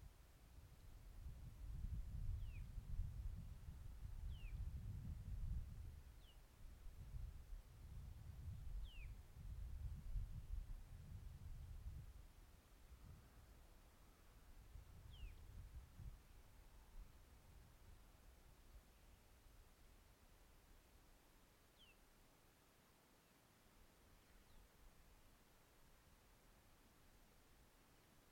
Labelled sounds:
Arabian Lark (Eremalauda eremodites)
- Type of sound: alarm call, call
- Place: Riyadh Province, Saudi Arabia
- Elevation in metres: 600
- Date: 2020-12-11 09:30
- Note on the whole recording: Vocalization of a distant bird while video recording a nearby Arabian Dunn's Lark. There were a few in the vicinity but none observed vocalizing. The alarm call, according to the Birds of the World, is "a rising chee-opp" or "tu-wep". There were numerous Bar-tailed Larks and Greater Hoopoe-Larks in the area as well